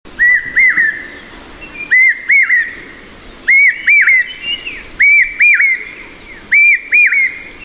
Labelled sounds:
Common Hawk-Cuckoo (Hierococcyx varius)
- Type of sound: song
- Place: shoolpaneshwar wildlife sanctuary, India
- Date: 2012-07-09